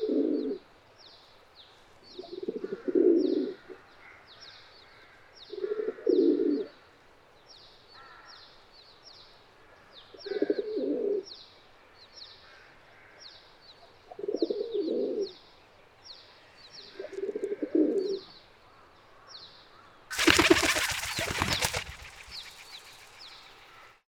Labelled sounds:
Rock Dove (Columba livia)
- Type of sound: song